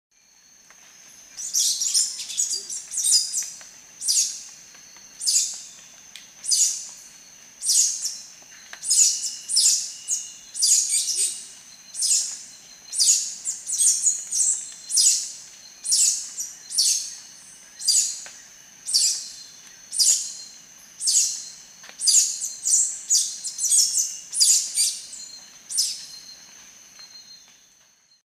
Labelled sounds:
Ochre-breasted Tanager (Chlorothraupis stolzmanni)
- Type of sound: dawn song
- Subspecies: dugandi
- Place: Esmeraldas: Playa de Oro, foothill zone ca. 7 km E of village, Río Santiago, Ecuador
- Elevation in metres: 400
- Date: 1997-06-20